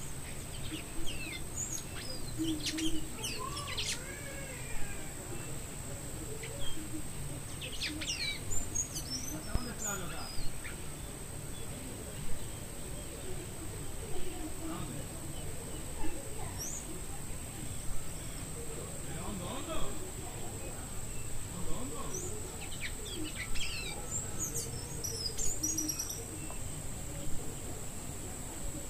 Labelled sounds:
Sayaca Tanager (Thraupis sayaca)
- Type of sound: song